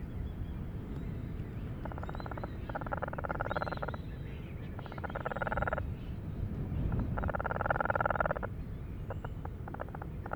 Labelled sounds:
Cape Verde Storm Petrel (Hydrobates jabejabe)
- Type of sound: song